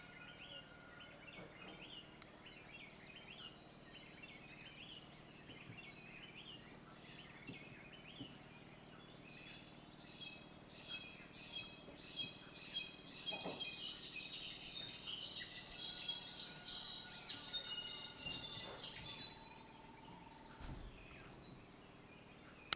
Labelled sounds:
Brown-backed Solitaire (Myadestes occidentalis)
- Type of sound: song